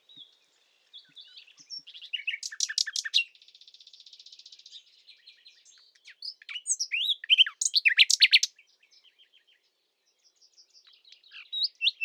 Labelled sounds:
Common Nightingale (Luscinia megarhynchos)
- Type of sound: song